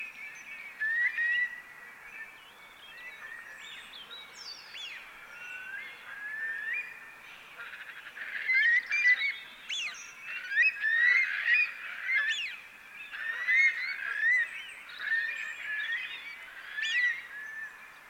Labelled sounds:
Eurasian Curlew (Numenius arquata)
- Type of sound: call
- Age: adult
- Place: Exminster, Devon, England, United Kingdom
- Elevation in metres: 0
- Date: 2019-12-25 08:00
- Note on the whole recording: Recorded on a beautiful, clear morning on flooded pasture at RSPB Exminster Marshes. Although Curlews are audible throughout, they feature most prominently at the beginning and end of the track. Recorded with an Olympus LS-12 and Sennheiser ME66 handheld